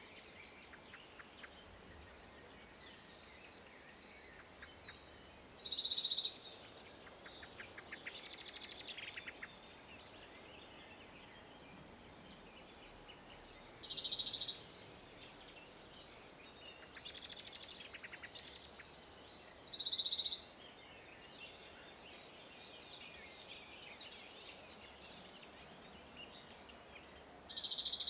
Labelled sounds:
Western Bonelli's Warbler (Phylloscopus bonelli)
- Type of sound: song